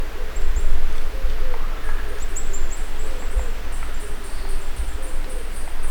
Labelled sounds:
African Shrike-flycatcher (Megabyas flammulatus)
- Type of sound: call
- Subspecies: aequatorialis
- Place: Ngogo Research Camp, Kibale National Park, Kabarole, Western Region, Uganda
- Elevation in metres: 1400
- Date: 2013-03-03 07:30
- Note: The high pitched "tseep" notes are Megabyas